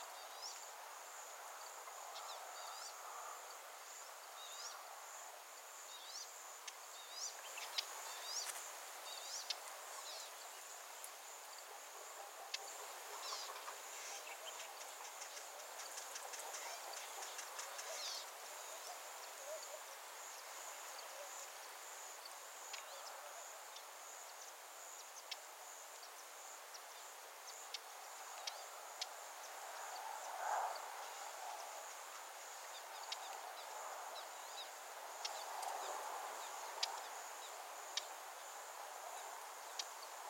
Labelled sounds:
Upcher's Warbler (Hippolais languida)
- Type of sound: call